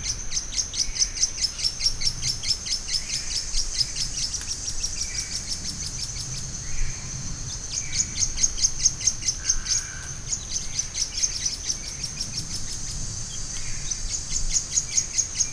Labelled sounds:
Checker-throated Stipplethroat (Epinecrophylla fulviventris)
- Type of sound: song